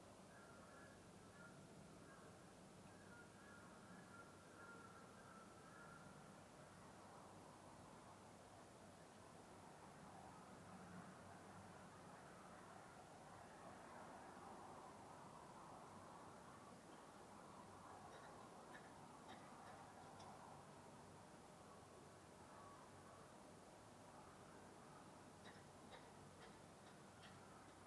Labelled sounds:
Eurasian Bittern (Botaurus stellaris)
- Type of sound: flight call